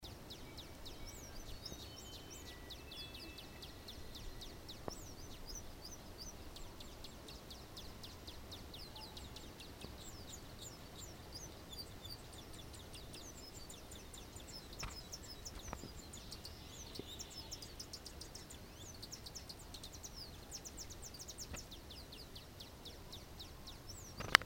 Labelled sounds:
Wine-throated Hummingbird (Selasphorus ellioti)
- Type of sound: call
- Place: PN Santa Barbara, Zona de amortiguamiento, Sector El Cedral, Honduras
- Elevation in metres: 1600
- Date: 2016-01-18 08:00